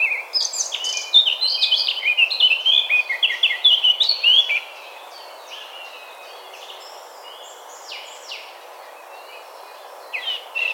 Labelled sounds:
Eurasian Blackcap (Sylvia atricapilla)
- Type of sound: song